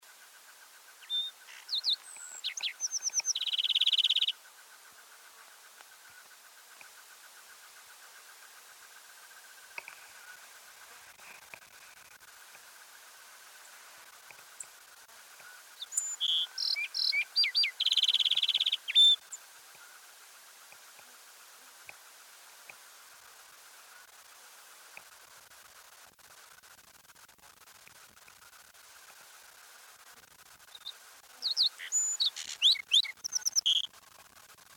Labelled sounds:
Lark Sparrow (Chondestes grammacus)
- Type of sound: song
- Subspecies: strigatus
- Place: Walker Pass, Kern, California, United States
- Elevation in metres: 1700
- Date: 1995-05-18 17:30
- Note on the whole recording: nice songs but some wind problems